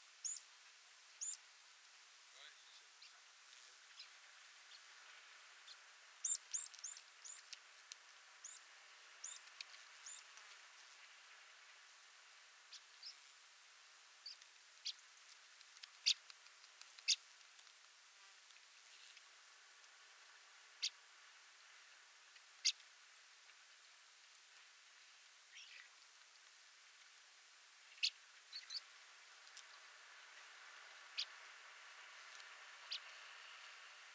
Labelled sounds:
European Rock Pipit (Anthus petrosus)